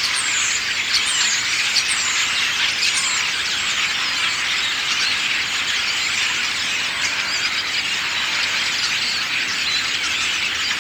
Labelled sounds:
Fieldfare (Turdus pilaris)